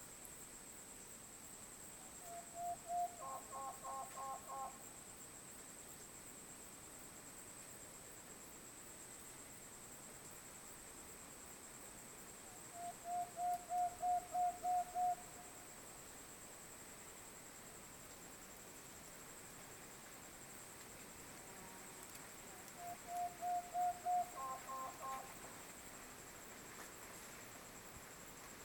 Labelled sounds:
Thrush-like Antpitta (Myrmothera campanisona)
- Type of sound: song